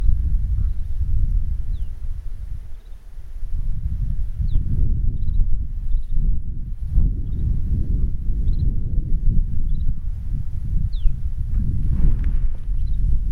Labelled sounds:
Snow Bunting (Plectrophenax nivalis)
- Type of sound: flight call
- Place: Gmina Świątki (near Kwiecewo), Olsztyn County, Warmian-Masurian Voivodeship, Poland
- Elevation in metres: 120
- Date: 2022-10-30 10:00